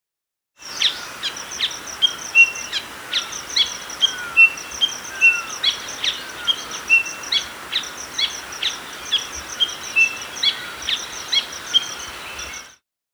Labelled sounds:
Black Bulbul (Hypsipetes leucocephalus)
- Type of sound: call, song
- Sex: male
- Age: adult
- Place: Wangdinong camp, north of Zhemgang, Trongsa, Bhutan
- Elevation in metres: 950
- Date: 1994-05-06 06:30
- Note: Same bird as XC583100